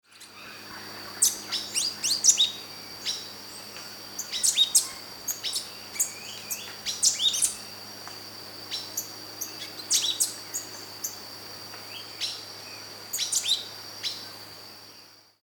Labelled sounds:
White-vented Euphonia (Euphonia minuta)
- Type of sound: song
- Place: El Pauji, Venezuela
- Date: 2010-12-04
- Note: by a male ; natural recording